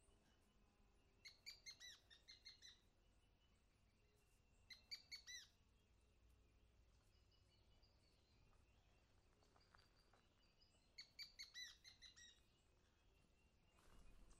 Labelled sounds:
Rusty-headed Spinetail (Synallaxis fuscorufa)
- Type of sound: song